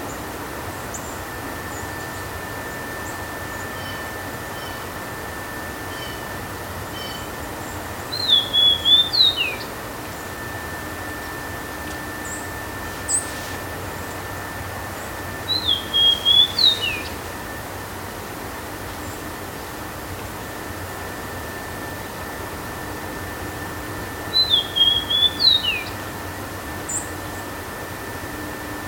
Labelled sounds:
Red Fox Sparrow (Passerella iliaca)
- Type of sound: subsong